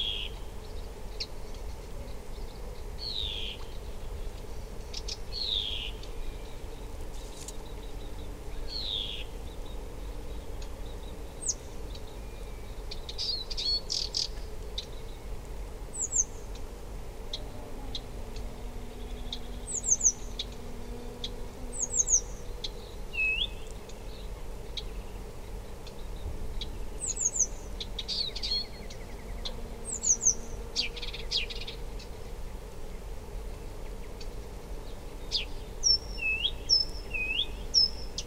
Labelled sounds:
Blyth's Reed Warbler (Acrocephalus dumetorum)